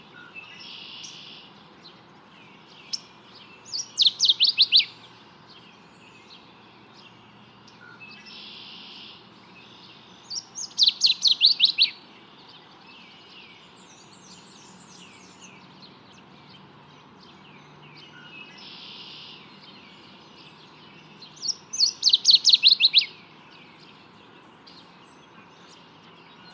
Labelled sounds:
Northern Waterthrush (Parkesia noveboracensis)
- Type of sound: song
- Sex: male
- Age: adult
- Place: Mine Falls, Nashua, Hillsborough County, New Hampshire, United States
- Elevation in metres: 50
- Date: 2021-05-15 05:30